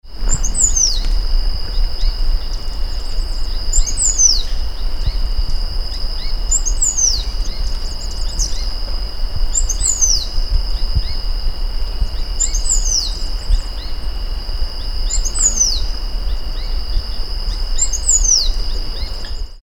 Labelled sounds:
Yellow-throated Tanager (Iridosornis analis)
- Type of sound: song
- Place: Rocotal, Manu Road, Cusco, Peru
- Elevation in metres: 2050
- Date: 2008-10-03 16:05